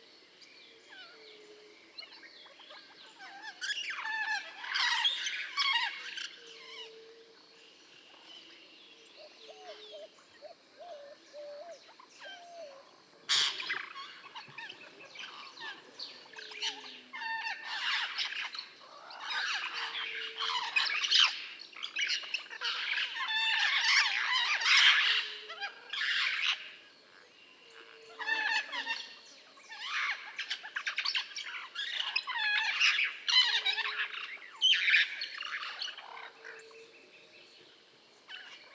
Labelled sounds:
White-fronted Amazon (Amazona albifrons)
- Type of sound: call